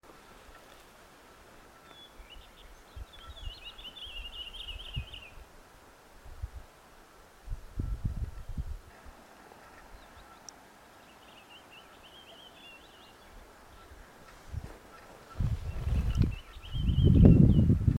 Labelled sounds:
Pine Grosbeak (Pinicola enucleator)
- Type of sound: song
- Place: Jilliebe Storbatjevárrie, Arjeplog Municipality, Norrbottens län, Sweden
- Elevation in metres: 600
- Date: 2020-06-19 05:00
- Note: Three different recordings put together. Therefor unnatural intervals between vocalizations. Sang from hidden position in lower trees, just below treeline